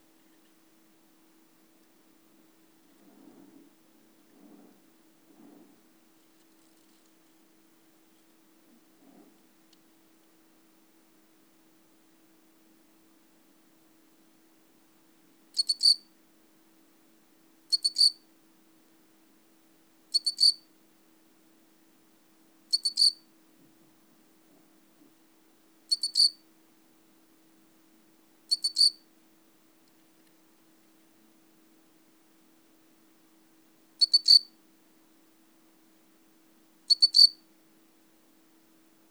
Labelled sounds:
Truljalia versicolor
- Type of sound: calling song